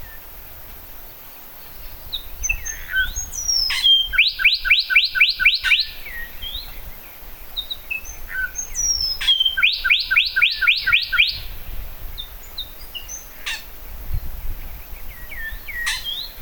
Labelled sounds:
Banded Wren (Thryophilus pleurostictus)